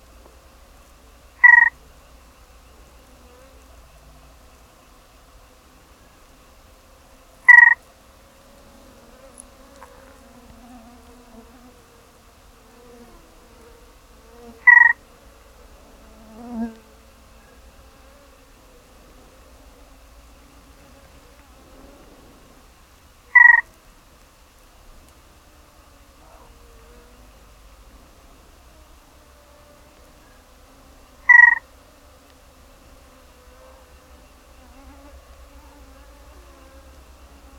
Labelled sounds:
Swinhoe's Rail (Coturnicops exquisitus)
- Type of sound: song